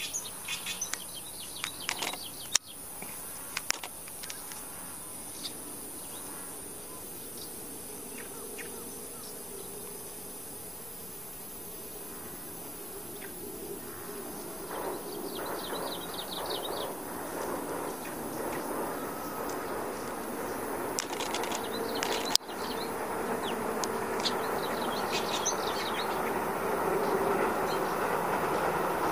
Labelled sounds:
Kamchatka Leaf Warbler (Phylloscopus examinandus)